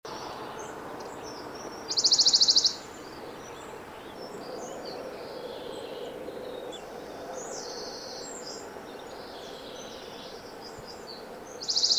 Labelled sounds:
Western Bonelli's Warbler (Phylloscopus bonelli)
- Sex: male
- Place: Soutelo de Aguiar, Vila Pouca de Aguiar Municipality, Vila Real, Portugal
- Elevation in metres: 850
- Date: 2016-06-22 06:30